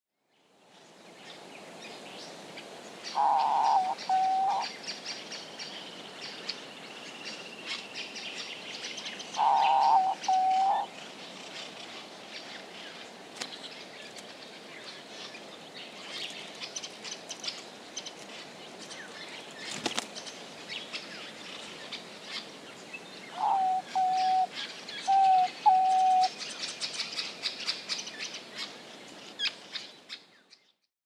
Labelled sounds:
Diamond Dove (Geopelia cuneata)
- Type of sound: call, song
- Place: Murrawombie, Bogan Shire Council, New South Wales, Australia
- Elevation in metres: 160
- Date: 2020-09-01 07:00